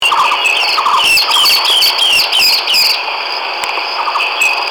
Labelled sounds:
Sultan Tit (Melanochlora sultanea)
- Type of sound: call
- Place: Lay Shi (near Tigun), Hkamti, Sagaing Region, Myanmar
- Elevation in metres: 1500
- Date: 2012-03-17 15:30